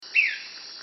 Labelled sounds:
Brownish Twistwing (Cnipodectes subbrunneus)
- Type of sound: song
- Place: Ome Ecological Station, Purite River, Amazonas dep. 70 Km N of Leticia, Colombia
- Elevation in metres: 110
- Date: 2009-08-03 06:00